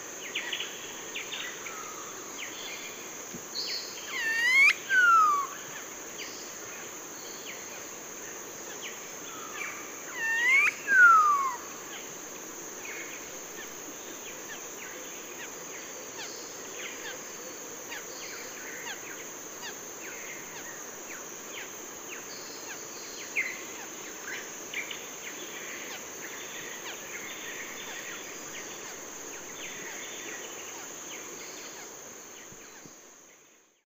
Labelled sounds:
Mao (Gymnomyza samoensis)
- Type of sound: song